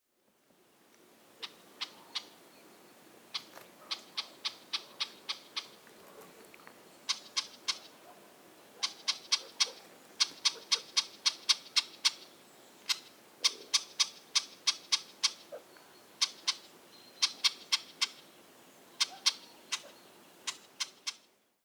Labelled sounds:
Red-backed Shrike (Lanius collurio)
- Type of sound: alarm call, call
- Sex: female
- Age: adult
- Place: Gmina Narewka (near Siemianówka), Powiat hajnowski, Podlaskie, Poland
- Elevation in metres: 150
- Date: 2021-07-19 04:55